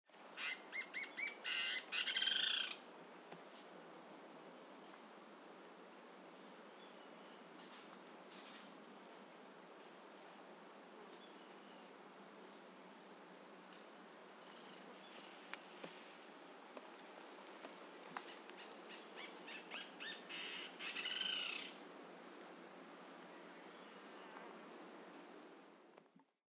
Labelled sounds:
Bronzy Jacamar (Galbula leucogastra)
- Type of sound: song
- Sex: male
- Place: Manaus, Amazonas, Brazil
- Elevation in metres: 100
- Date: 2014-07-21 12:00